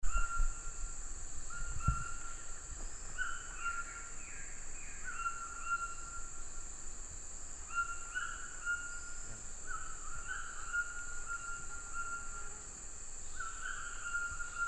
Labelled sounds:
White-throated Toucan (Ramphastos tucanus)
- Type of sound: call, song
- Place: Explorer's Inn Tambopata, Madre de Dios, Peru
- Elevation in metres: 220
- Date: 2010-12-30 15:30